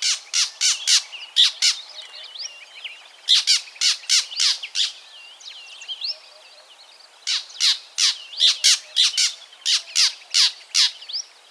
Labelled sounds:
Fork-tailed Drongo (Dicrurus adsimilis)
- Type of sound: call